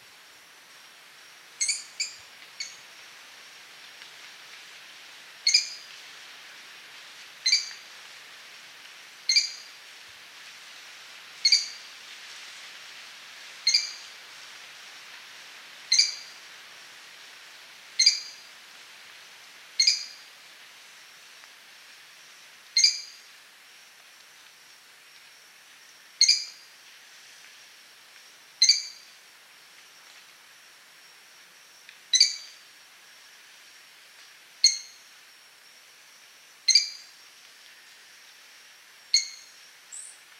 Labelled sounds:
White-bellied Tody-Tyrant (Hemitriccus griseipectus)